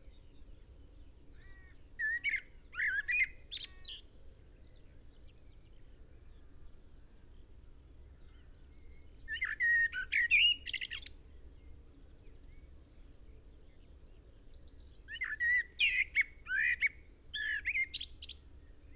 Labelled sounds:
Common Blackbird (Turdus merula)
- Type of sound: song